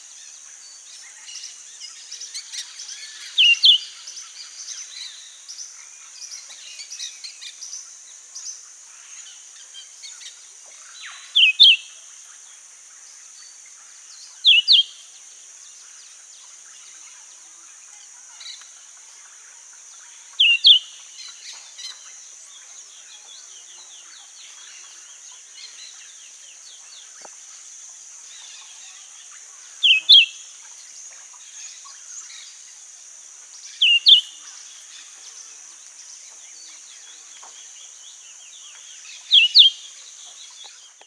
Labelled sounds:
Chivi Vireo (Vireo chivi)
- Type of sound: song